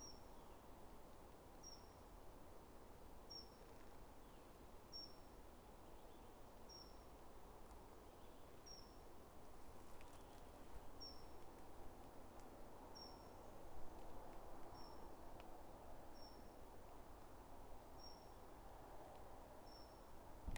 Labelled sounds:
Dunnock (Prunella modularis)